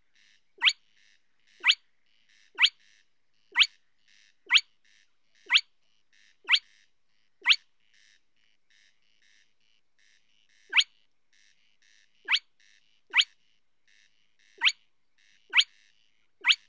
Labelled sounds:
Spotted Crake (Porzana porzana)
- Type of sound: song